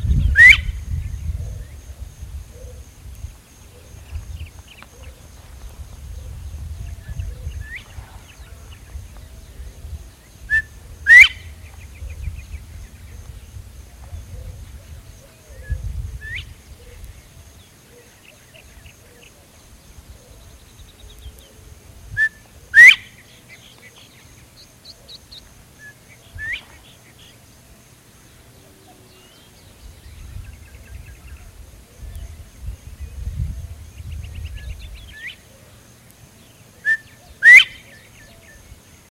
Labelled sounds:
Yucatan Bobwhite (Colinus nigrogularis)
- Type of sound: song